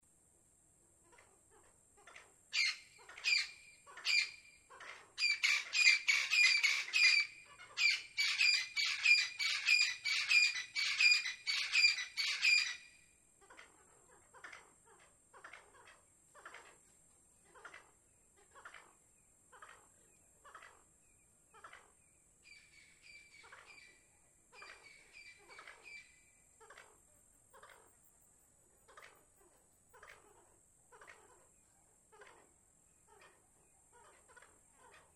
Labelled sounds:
Crested Francolin (Ortygornis sephaena)
- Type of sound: call
- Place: Hoedspruit, South Africa
- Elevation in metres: 520
- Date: 2008-10-13 05:05
- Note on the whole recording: In between loud calls Francolins chuckling while feeding